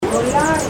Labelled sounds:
Black-throated Mango (Anthracothorax nigricollis)
- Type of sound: call
- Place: Jardin Encantado (San Francisco, Cundinamarca), Colombia
- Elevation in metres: 1500
- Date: 2011-12-31 14:00